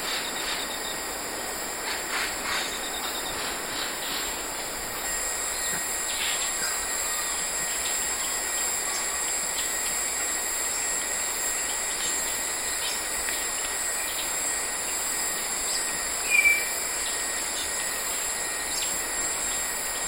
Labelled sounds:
Maroon-breasted Philentoma (Philentoma velata)